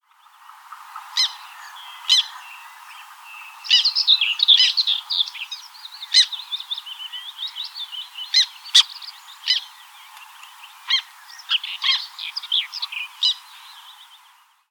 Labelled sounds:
Black Tern (Chlidonias niger)
- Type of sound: call
- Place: Ostroher Moor, Dithmarschen, Schleswig-Holstein, Germany
- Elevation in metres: 0
- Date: 2012-05-27
- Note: over one of several big bog ponds with natural and artificial breeding places. Longer calls of a single specimen. Same birds as XC102221 and XC102222